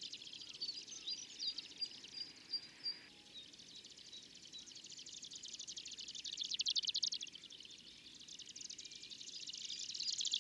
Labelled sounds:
Marsh Grassbird (Helopsaltes pryeri)
- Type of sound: song